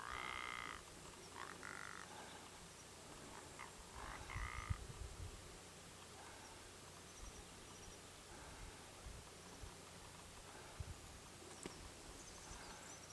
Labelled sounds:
Rock Ptarmigan (Lagopus muta)
- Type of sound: call